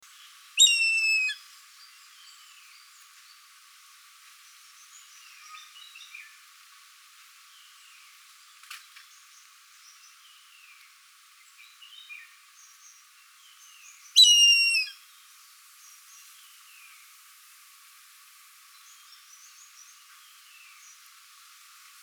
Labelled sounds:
Indian Grey Hornbill (Ocyceros birostris)
- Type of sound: call
- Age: juvenile
- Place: Aldona, North Goa, Goa, India
- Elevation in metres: 0
- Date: 2012-07-02 16:02